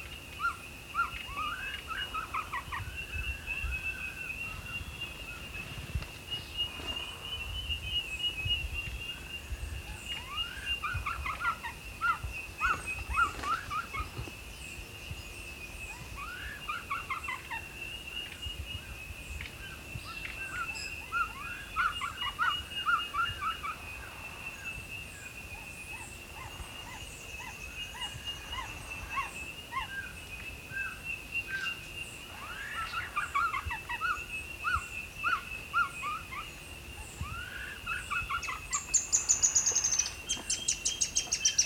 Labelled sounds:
Masked Trogon (Trogon personatus)
- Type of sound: females